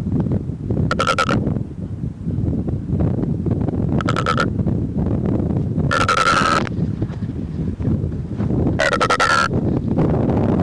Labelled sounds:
Secretarybird (Sagittarius serpentarius)